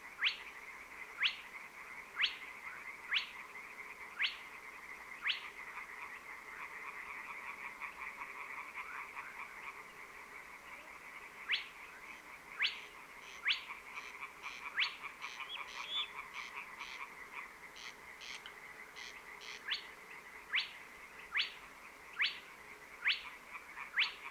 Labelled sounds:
Spotted Crake (Porzana porzana)
- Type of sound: song